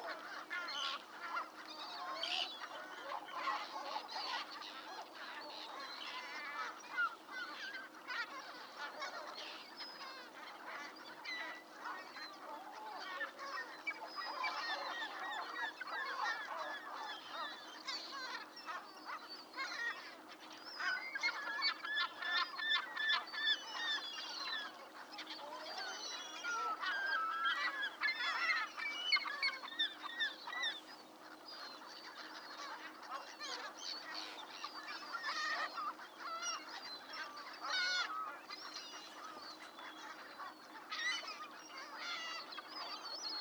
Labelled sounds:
Glaucous Gull (Larus hyperboreus)